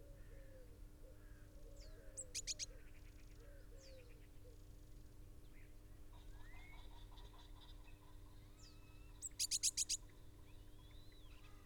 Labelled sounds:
Eurasian Blue Tit (Cyanistes caeruleus)
- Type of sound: call